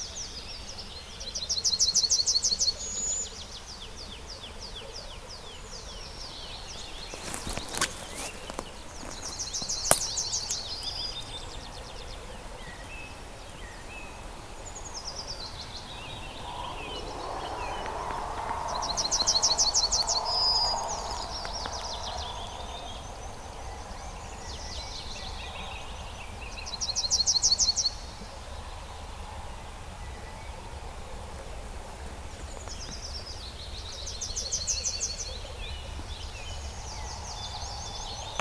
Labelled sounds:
Yellowhammer (Emberiza citrinella)